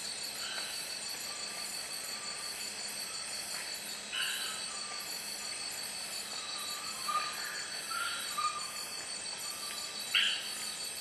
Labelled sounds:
Buffy Fish Owl (Ketupa ketupu)
- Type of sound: call